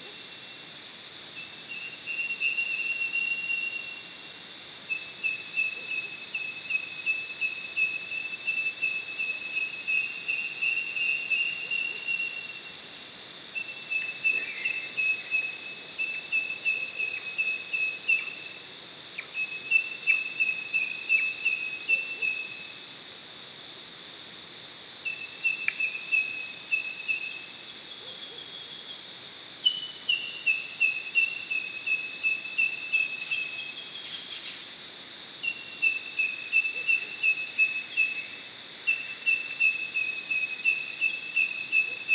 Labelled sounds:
Eastern Yellow Robin (Eopsaltria australis)
- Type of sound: song